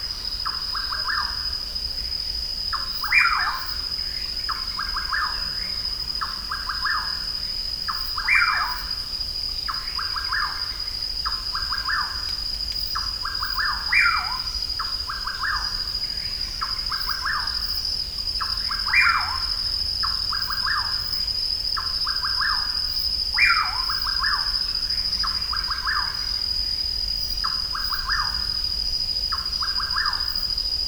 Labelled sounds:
Pauraque (Nyctidromus albicollis)
- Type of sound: song